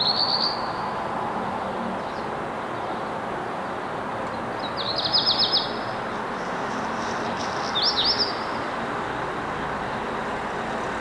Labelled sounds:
Black Redstart (Phoenicurus ochruros)
- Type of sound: song